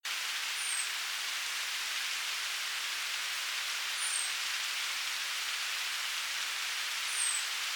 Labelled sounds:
European Robin (Erithacus rubecula)
- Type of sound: call
- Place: Gedser, Kroghage, Denmark
- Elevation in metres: 3
- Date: 2017-11-04 06:43
- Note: Filtering option 'high pass' used in Audacity. In addition, a volume increase applied